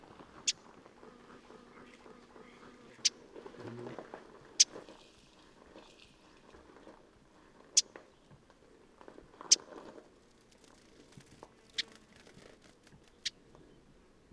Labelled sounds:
Plain Leaf Warbler (Phylloscopus neglectus)
- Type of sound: call
- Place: Wadi near Masafi, Ras al Khaimah, United Arab Emirates
- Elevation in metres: 550
- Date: 2021-12-17 09:30